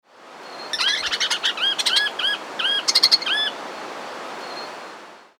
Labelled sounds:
Great Elaenia (Elaenia dayi)
- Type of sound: call
- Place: cerro roraima base camp, Bolivar, Venezuela
- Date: 2010-11-22
- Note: in response to playback ; by 2 individuals (pair ?)